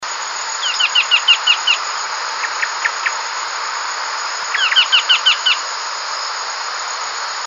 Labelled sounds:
Serra Antwren (Formicivora serrana)
- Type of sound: call
- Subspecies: littoralis
- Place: Cabo Frio, RJ, Brazil
- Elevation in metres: 5
- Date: 2005-04-20 07:40